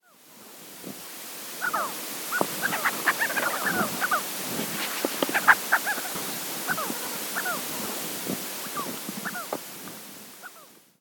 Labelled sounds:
Crowned Sandgrouse (Pterocles coronatus)
- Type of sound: flight call
- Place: Erg Chebbi, Morocco
- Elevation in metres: 750
- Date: 2019-10-13 10:30